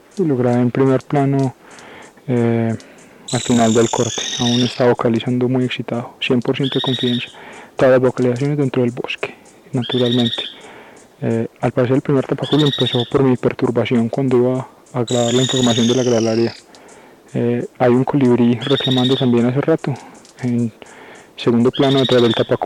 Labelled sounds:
Rufous-headed Pygmy Tyrant (Pseudotriccus ruficeps)
- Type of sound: call